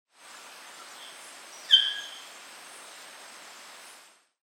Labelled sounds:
Magnificent Bird-of-paradise (Diphyllodes magnificus)
- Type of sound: call
- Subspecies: chrysopterus
- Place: Binai River, West Sepik Province, Papua New Guinea
- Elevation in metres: 480
- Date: 2010-02-19 16:05